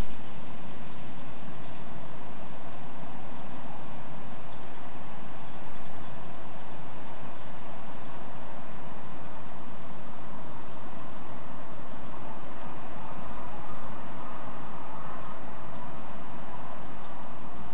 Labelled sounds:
Tawny Owl (Strix aluco)